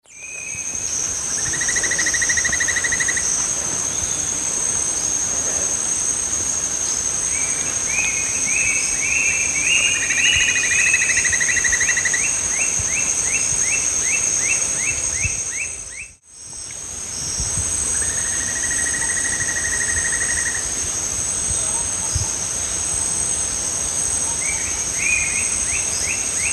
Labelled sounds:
White-necked Puffbird (Notharchus hyperrhynchus)
- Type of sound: song
- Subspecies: hyperrhynchus
- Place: Esmeraldas: Humedal de Yalare, Ecuador
- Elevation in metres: 20
- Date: 2002-02-16 11:15